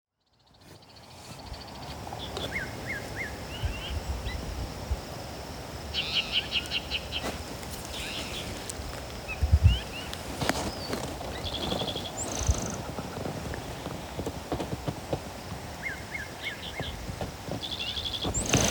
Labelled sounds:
Yellow-breasted Chat (Icteria virens)
- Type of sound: song
- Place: Moffat County, Colorado, United States
- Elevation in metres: 1900
- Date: 2022-06-11 8:27
- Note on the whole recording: different bird than XC785999